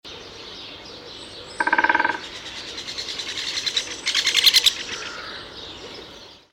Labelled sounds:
Great Spotted Woodpecker (Dendrocopos major)
- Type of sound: call, drumming, song
- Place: Geel, Antwerpen, Vlaanderen, Belgium
- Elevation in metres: 20
- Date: 2021-01-25 16:10
- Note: 4 birds chasing each other